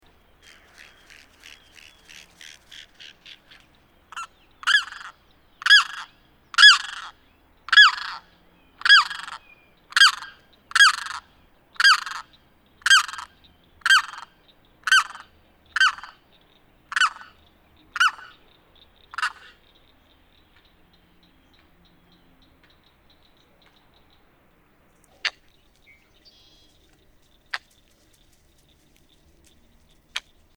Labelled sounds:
Limpkin (Aramus guarauna)
- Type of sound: call
- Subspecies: pictus
- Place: Chapel Trail Nature Preserve, Pembroke Pines, Broward Co., Florida, United States
- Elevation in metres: 8
- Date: 2012-05-19 11:20
- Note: natural vocalization; calls (or song?) from a bird in flight, with quiet but noticeable winnowing sounds made by the wings in flight. Also a few single note calls at the end of the cut